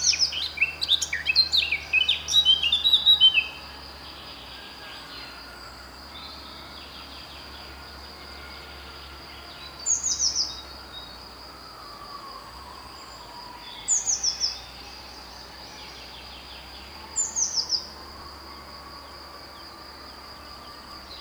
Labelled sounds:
Eurasian Blackcap (Sylvia atricapilla)